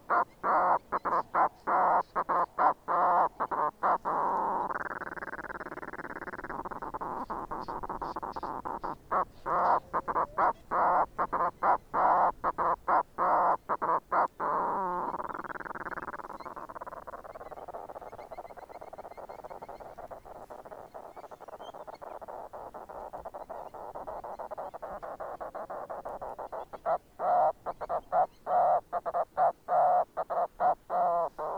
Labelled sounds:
Slender-billed Prion (Pachyptila belcheri)
- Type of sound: song